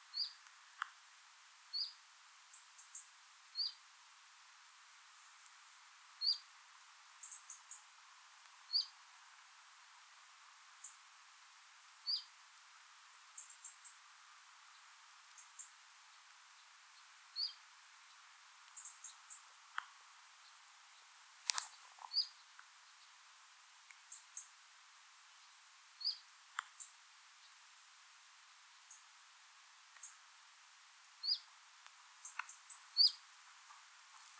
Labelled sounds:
Common Chiffchaff (Phylloscopus collybita)
- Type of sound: call